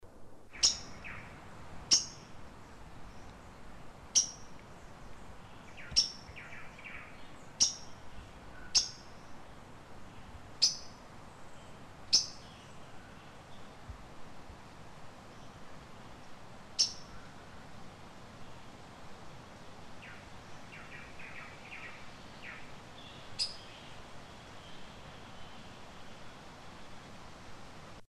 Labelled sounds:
Rufous-breasted Leaftosser (Sclerurus scansor)
- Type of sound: call
- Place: Reserva Ecológica de Guapiaçu, RJ, Brazil
- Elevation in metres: 300
- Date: 2006-08-23 08:10